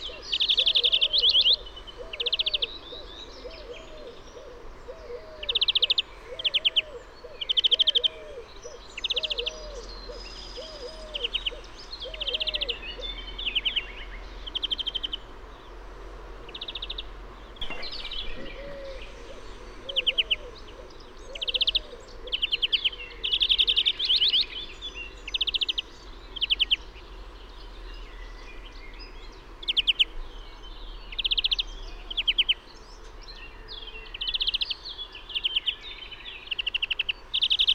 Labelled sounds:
European Greenfinch (Chloris chloris)
- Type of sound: song